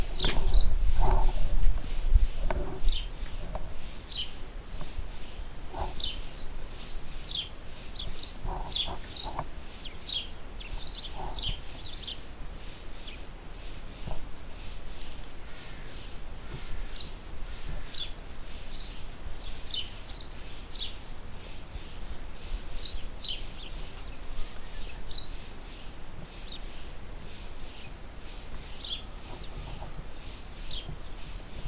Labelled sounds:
House Sparrow (Passer domesticus)
- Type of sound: call
- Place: Great Britain (near Markyate), Hertfordshire, England, United Kingdom
- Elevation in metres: 160
- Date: 2021-01-09 11:09